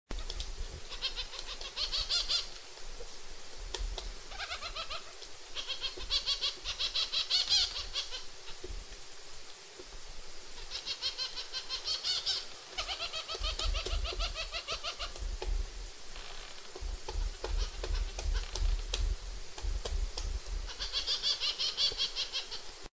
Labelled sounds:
Magellanic Woodpecker (Campephilus magellanicus)
- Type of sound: song
- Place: Reserva Nacional Altos de Lircay, VII Region., Chile
- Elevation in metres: 1400
- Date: 2003-01-08 00:08
- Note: forraging. also drums